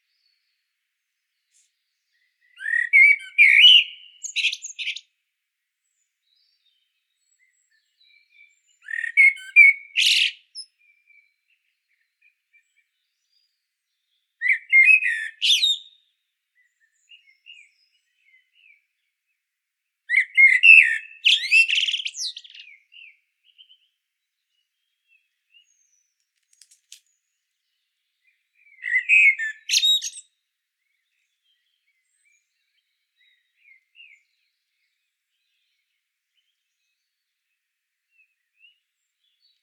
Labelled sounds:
Common Blackbird (Turdus merula)
- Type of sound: song